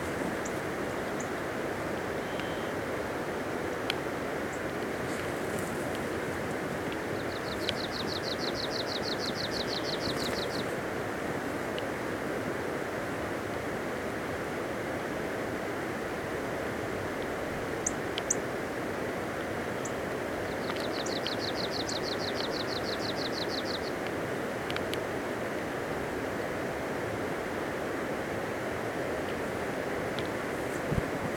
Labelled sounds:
Arctic Warbler (Phylloscopus borealis)
- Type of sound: song